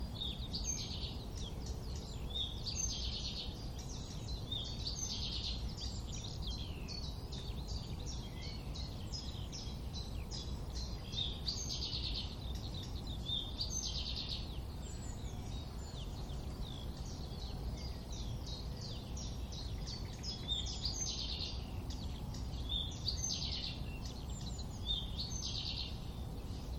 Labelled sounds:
Blyth's Reed Warbler (Acrocephalus dumetorum)
- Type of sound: song
- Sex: male
- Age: adult
- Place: Region Hannover (near Langenhagen), Niedersachsen, Germany
- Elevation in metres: 50
- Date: 2021-06-24 05:33
- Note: Tascam DR-05X – recording not modified. Recorded in ground herbal layer. Bird was mainly singing from the top of a mugwort (Artemisia vulgaris – „Beifuß“ in German) plant